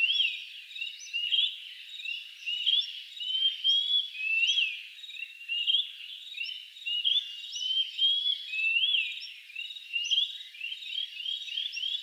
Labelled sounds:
Greater Pewee (Contopus pertinax)
- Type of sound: dawn song